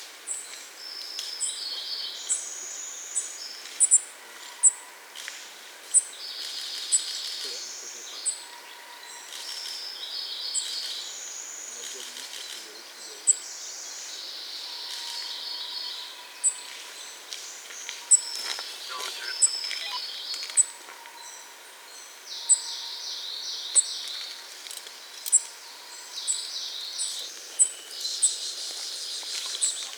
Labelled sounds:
Dark-sided Flycatcher (Muscicapa sibirica)
- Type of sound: call
- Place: Murino, Slyudyansky District, Irkutskaya oblast', Russian Federation
- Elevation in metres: 460
- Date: 2019-06-19 14:00